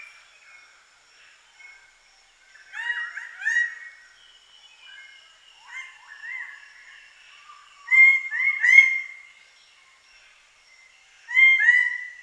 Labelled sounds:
Raggiana Bird-of-paradise (Paradisaea raggiana)
- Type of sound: call